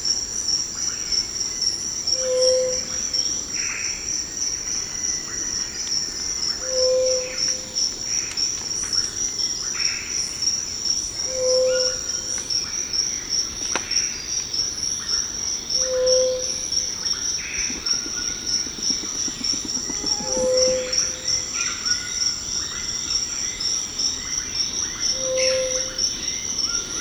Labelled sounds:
Grey-fronted Dove (Leptotila rufaxilla)
- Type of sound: song